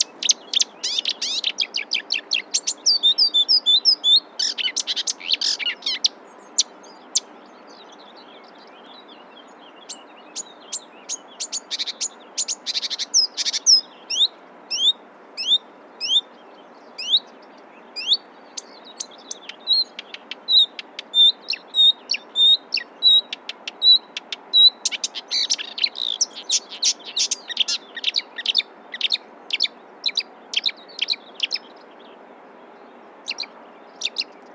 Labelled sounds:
Marsh Warbler (Acrocephalus palustris)
- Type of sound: song